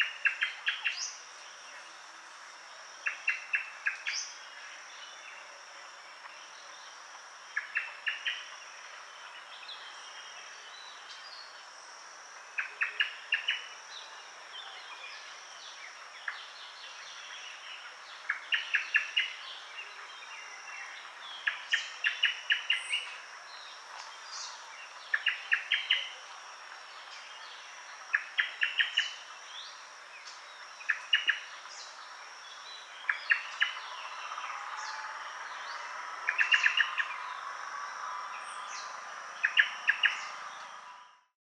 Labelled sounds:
Indian Blackbird (Turdus simillimus)
- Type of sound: call